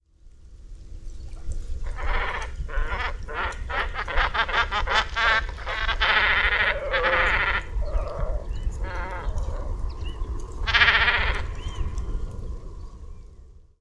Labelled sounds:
Great Cormorant (Phalacrocorax carbo)
- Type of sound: call
- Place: Embassament d'Utxesa-Secà, Segrià, Catalunya, Spain
- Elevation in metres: 150
- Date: 2019-12-06 14:00